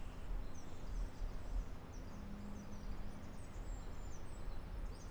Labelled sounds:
Amazonian Umbrellabird (Cephalopterus ornatus)
- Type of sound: song, lek song
- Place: Wayra reserve (near La Merced de Jondachi), Cantón Archidona, Napo, Ecuador
- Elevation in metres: 1300
- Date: 2023-09-26 07:30